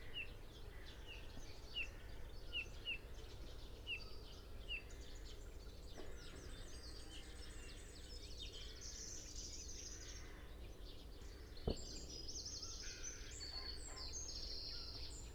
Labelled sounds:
Eurasian Bullfinch (Pyrrhula pyrrhula)
- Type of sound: call
- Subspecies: europaea
- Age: adult
- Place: Ryedale District (near West Lutton), North Yorkshire, England, United Kingdom
- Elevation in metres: 110
- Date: 2022-03-26 07:20
- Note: Bullfinch call ... not edited ... background noise